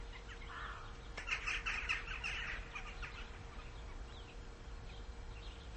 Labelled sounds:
Western Jackdaw (Coloeus monedula)
- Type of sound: call
- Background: Rook (Corvus frugilegus)
- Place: Gmina Kęty (near Kęty), Powiat oświęcimski, Małopolskie, Poland
- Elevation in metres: 280
- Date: 2022-03-04 13:15
- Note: big group of corvids